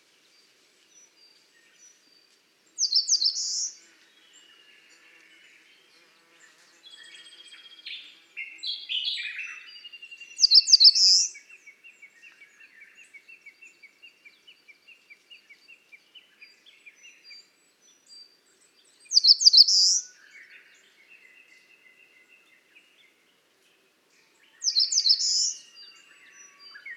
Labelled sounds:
Eastern Crowned Warbler (Phylloscopus coronatus)
- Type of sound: song